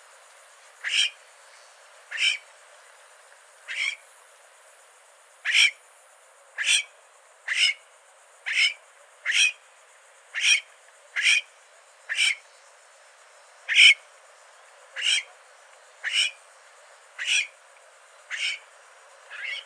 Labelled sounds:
Florida Scrub Jay (Aphelocoma coerulescens)
- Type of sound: call